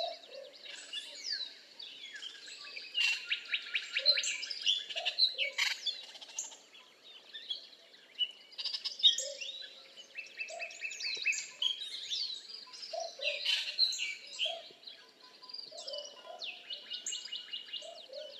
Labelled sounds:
Russet-crowned Motmot (Momotus mexicanus)
- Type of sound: call